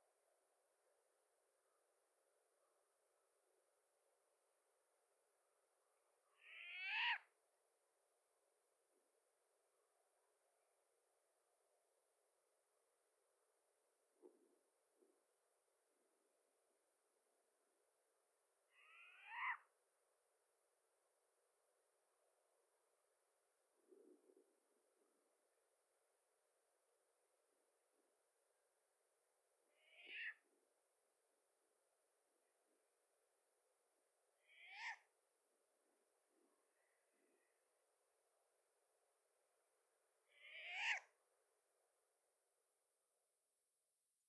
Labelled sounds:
Short-eared Owl (Asio flammeus)
- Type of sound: call